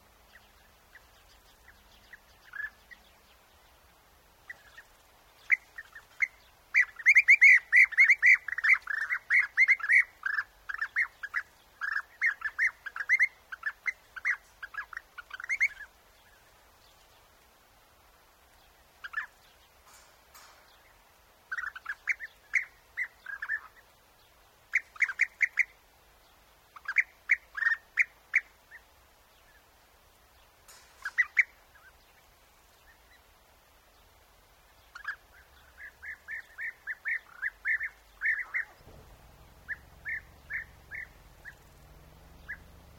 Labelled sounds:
European Bee-eater (Merops apiaster)